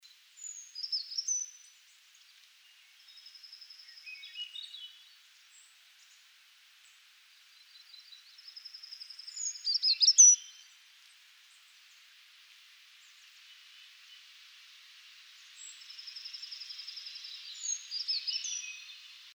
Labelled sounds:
Brown Creeper (Certhia americana)
- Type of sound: song
- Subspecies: montana
- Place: Robson River Campground, Mt. Robson Provincial Park, British Columbia, Canada
- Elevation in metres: 800
- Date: 2014-06-27 06:52
- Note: 3rd recording of this individual over two days